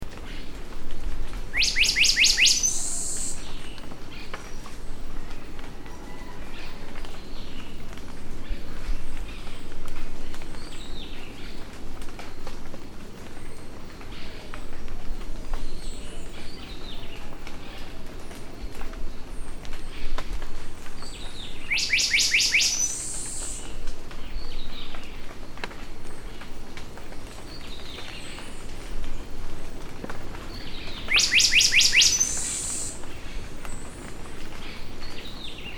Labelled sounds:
Puerto Rican Bullfinch (Melopyrrha portoricensis)
- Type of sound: song
- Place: Cambalache State Forest, Puerto Rico
- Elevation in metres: 30
- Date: 2014-03-03 07:47
- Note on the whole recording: Male moving through upper levels of canopy near picnic area. 4 strophes. Habitat is tropical moist forest